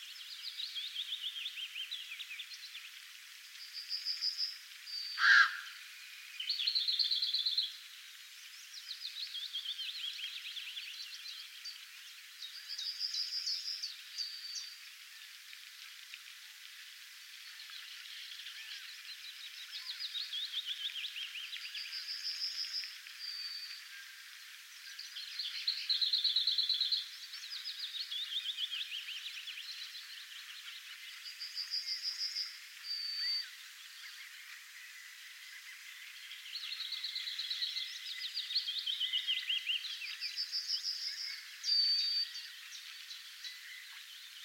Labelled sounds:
Lesser Whitethroat (Curruca curruca)
- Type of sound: song